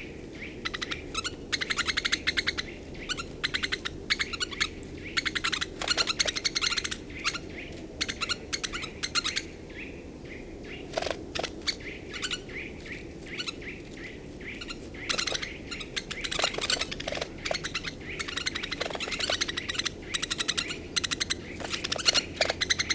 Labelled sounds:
Lesser Spotted Woodpecker (Dryobates minor)